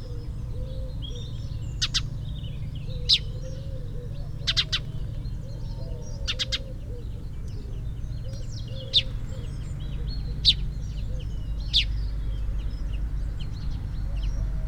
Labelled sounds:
Eurasian Tree Sparrow (Passer montanus)
- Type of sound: call